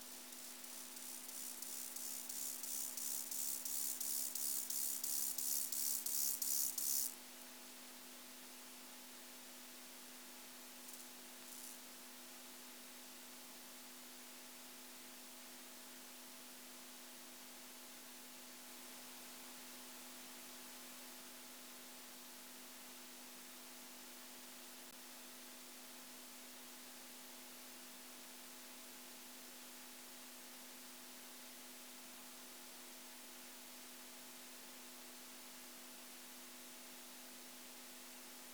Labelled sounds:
Chorthippus mollis
- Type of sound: calling song